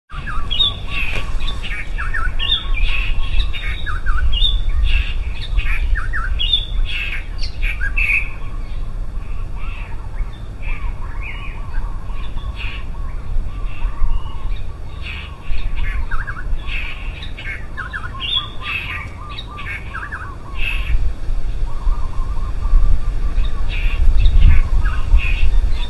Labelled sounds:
Southern Marquesan Reed Warbler (Acrocephalus mendanae)
- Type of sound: song
- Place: Tahuata, Southern Group, Îles Marquises, France
- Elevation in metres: 750
- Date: 2022-03-11 14:51
- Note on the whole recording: At request of a local, the listed location is imprecise – accurate enough only to identify the island. Same bird(s) as recording from a similar time